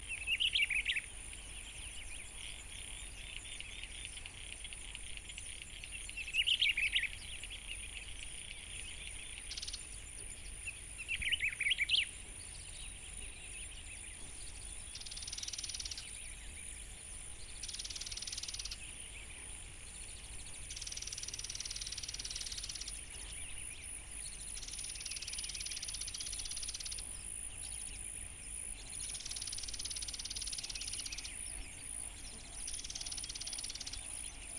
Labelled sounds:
Whistling Cisticola (Cisticola lateralis)
- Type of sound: call, song
- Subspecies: lateralis
- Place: Grel rubber plantation, Abura, Ghana
- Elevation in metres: 40
- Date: 2015-06-05 08:00